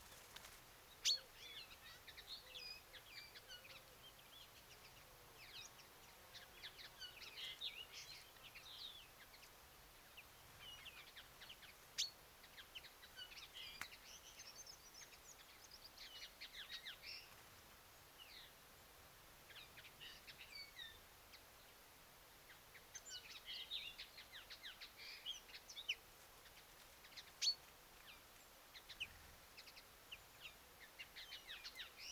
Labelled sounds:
Common Chaffinch (Fringilla coelebs)
- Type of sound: call, flight call
- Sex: male
- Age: adult
- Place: Valle del Guadiato (near Villaviciosa de Córdoba), Córdoba, Andalucía, Spain
- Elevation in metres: 320
- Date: 2023-12-21
- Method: in the hand